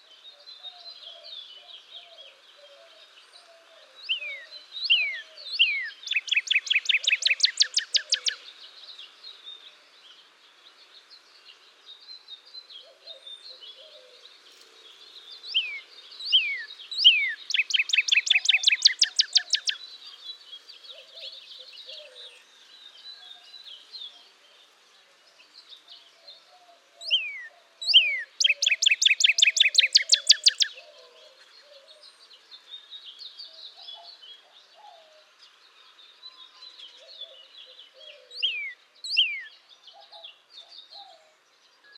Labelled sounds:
Northern Cardinal (Cardinalis cardinalis)
- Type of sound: song